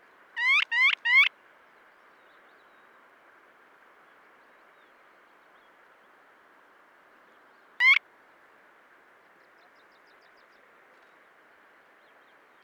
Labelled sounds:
Surfbird (Calidris virgata)
- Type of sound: call